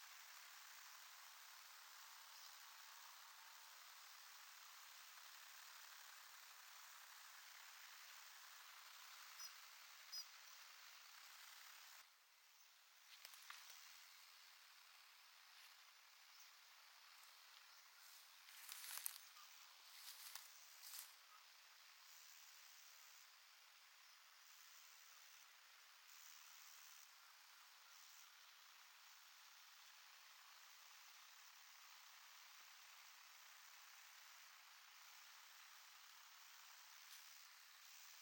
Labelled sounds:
Greenish Warbler (Phylloscopus trochiloides)
- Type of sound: call
- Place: Sidestrand, Norfolk, England, United Kingdom
- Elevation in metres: 40
- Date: 2020-08-12 08:00
- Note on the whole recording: Very faint recording from mobile phone - full volume required!